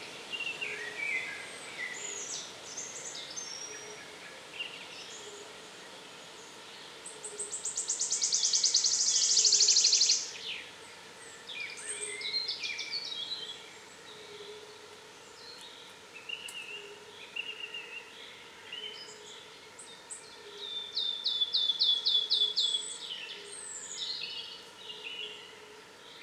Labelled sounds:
Wood Warbler (Phylloscopus sibilatrix)
- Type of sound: song